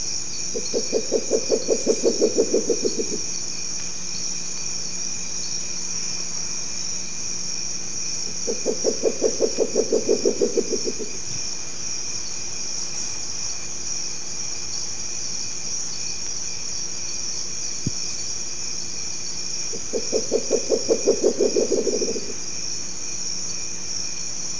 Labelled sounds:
Spectacled Owl (Pulsatrix perspicillata)
- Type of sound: song